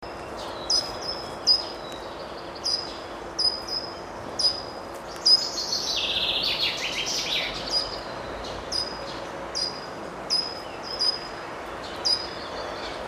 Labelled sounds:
Short-toed Treecreeper (Certhia brachydactyla)
- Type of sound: call
- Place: Szczecin, West Pomerania, Poland
- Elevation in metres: 40
- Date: 2014-05-12 10:00